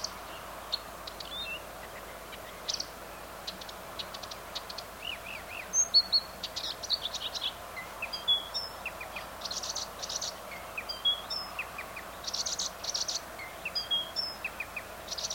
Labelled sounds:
Blyth's Reed Warbler (Acrocephalus dumetorum)
- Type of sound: song